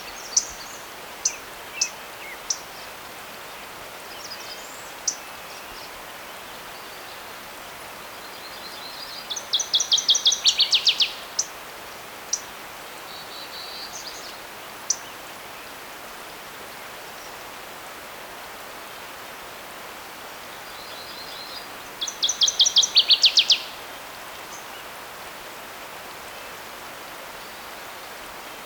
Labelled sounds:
Northern Waterthrush (Parkesia noveboracensis)
- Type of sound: call, song
- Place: Logging Lake Trail, GNP, Flathead County, Montana, United States
- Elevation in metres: 1100
- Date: 2017-06-17 13:50